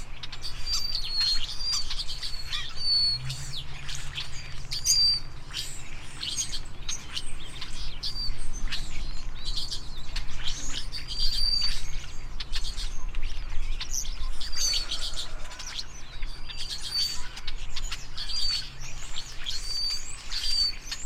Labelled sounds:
Brewer's Blackbird (Euphagus cyanocephalus)